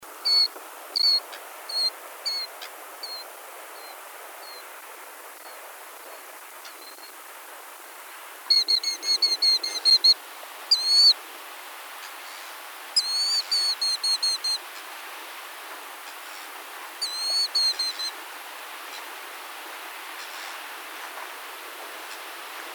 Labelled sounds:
Killdeer (Charadrius vociferus)
- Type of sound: call
- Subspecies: peruvianus
- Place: Pueto Eten, Lambayeque, Peru
- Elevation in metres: 2
- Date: 2005-10-04 11:30
- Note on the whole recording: Alarm notes from a pair on sandy beach around lagoons. The bird giving 'kill-deer' call seems to have a defective syrinx. As these birds were being chased up by us, often the closer bird would stop and 'kneel' down (indicating we were near nest or young?). Some wind breaks up the cut